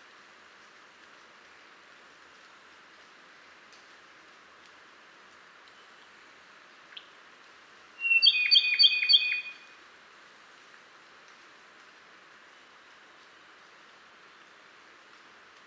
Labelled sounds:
Ryukyu Robin (Larvivora komadori)
- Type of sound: song